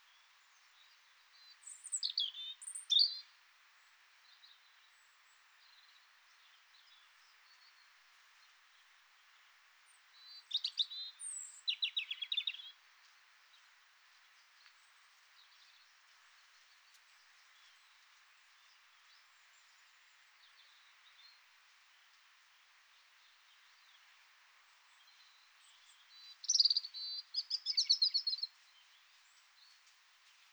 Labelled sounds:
European Robin (Erithacus rubecula)